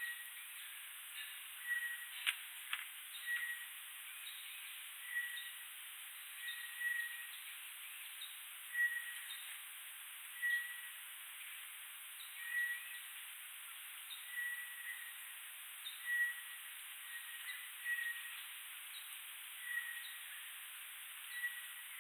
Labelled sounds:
Dark Batis (Batis crypta)
- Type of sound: call